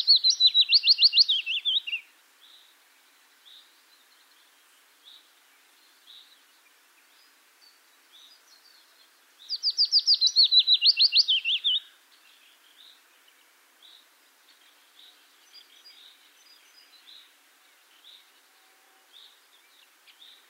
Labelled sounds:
Willow Warbler (Phylloscopus trochilus)
- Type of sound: song